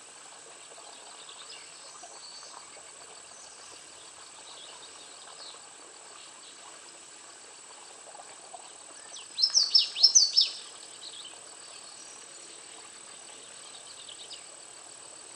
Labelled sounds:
Common Yellowthroat (Geothlypis trichas)
- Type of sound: song